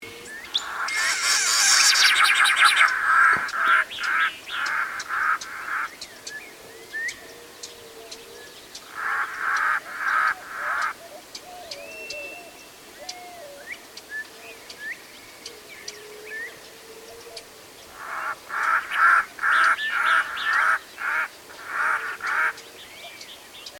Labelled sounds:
Yucatan Wren (Campylorhynchus yucatanicus)
- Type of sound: call
- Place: Rio Lagartos, Yucatán, Mexico
- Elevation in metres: 10
- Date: 2014-02-18 07:00
- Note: pair responding to playback at edge of regenerating field